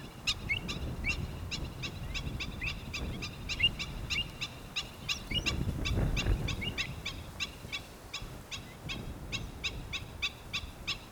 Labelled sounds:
Black-winged Stilt (Himantopus himantopus)